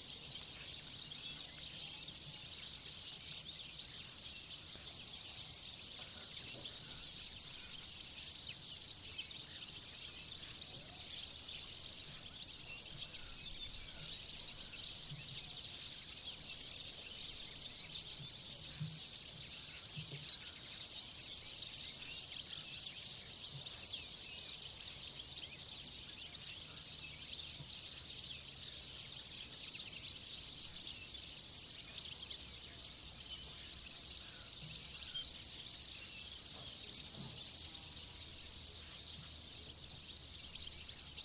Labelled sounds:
European Serin (Serinus serinus)
- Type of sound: call